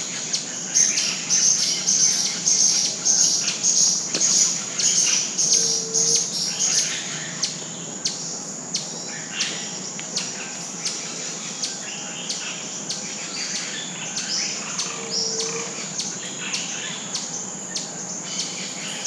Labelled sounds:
Green-throated Mango (Anthracothorax viridigula)
- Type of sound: call